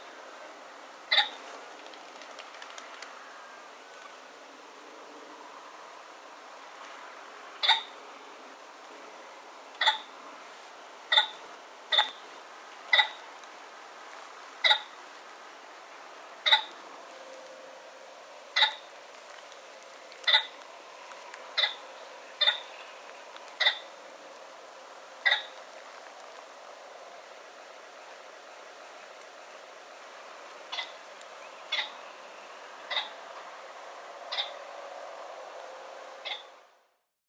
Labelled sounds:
Common Pheasant (Phasianus colchicus)
- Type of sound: call